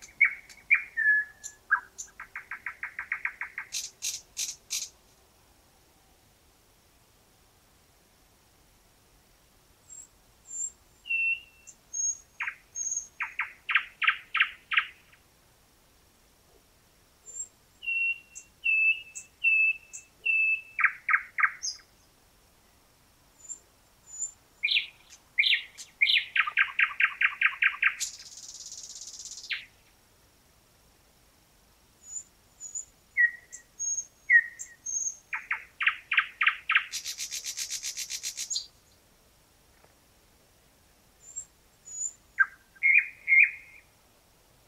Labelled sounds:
Thrush Nightingale (Luscinia luscinia)
- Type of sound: song